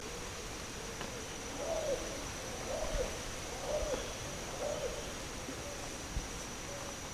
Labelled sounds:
Micronesian Imperial Pigeon (Ducula oceanica)
- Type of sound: call
- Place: Nahna Laud, Micronesia
- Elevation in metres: 718
- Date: 2010-11-30
- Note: Call that hunters mimic